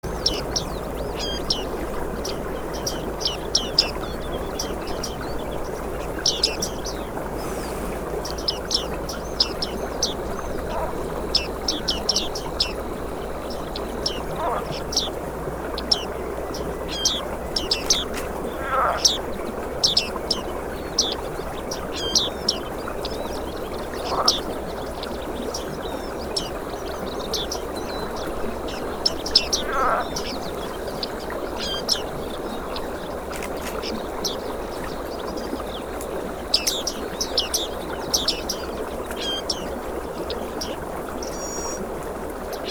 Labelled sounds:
Bearded Reedling (Panurus biarmicus)
- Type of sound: song
- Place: Apanasenkovskiy rayon, Stavropolskiy kray, Russian Federation
- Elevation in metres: 10
- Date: 2017-04-14 06:30